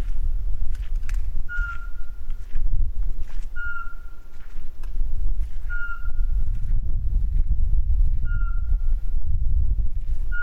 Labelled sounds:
Eurasian Pygmy Owl (Glaucidium passerinum)